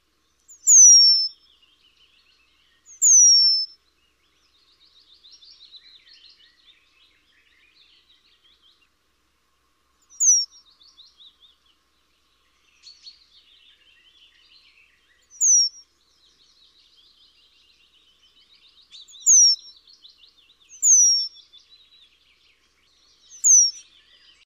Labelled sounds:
Eurasian Penduline Tit (Remiz pendulinus)
- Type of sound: call